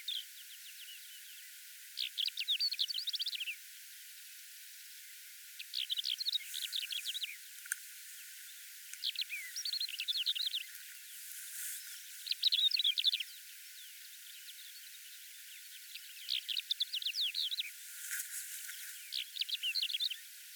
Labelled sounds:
Greater Short-toed Lark (Calandrella brachydactyla)
- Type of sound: song